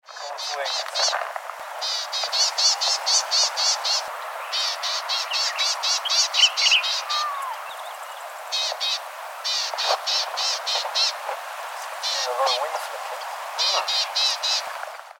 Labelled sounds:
Eastern Violet-backed Sunbird (Anthreptes orientalis)
- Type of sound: call
- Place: Icross-Elangata Wuas Rd., Kajiado County, Kenya
- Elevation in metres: 1500
- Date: 2016-11-04 13:00